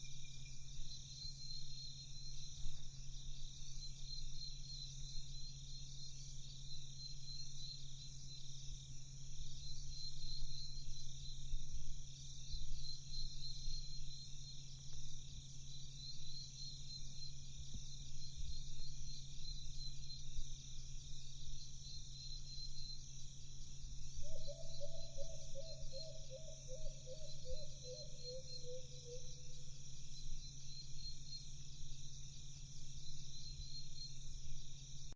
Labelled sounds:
Black-throated Coucal (Centropus leucogaster)
- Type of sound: song